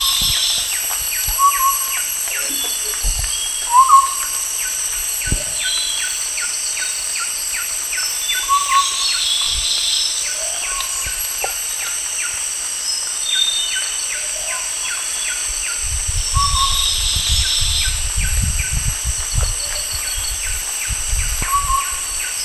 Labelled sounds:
Sunda Scimitar Babbler (Pomatorhinus bornensis)
- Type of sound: song
- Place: Lochut, Waeng District, Narathiwat, Thailand
- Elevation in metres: 110
- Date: 2022-06-24 09:00